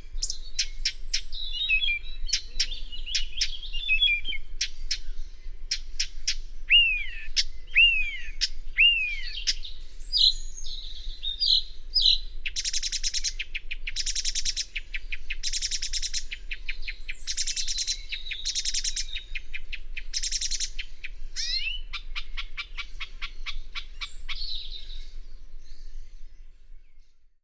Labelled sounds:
Blyth's Reed Warbler (Acrocephalus dumetorum)
- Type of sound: song